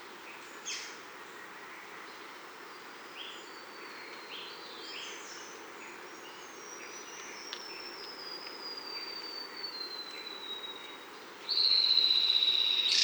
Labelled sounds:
Rufous-breasted Leaftosser (Sclerurus scansor)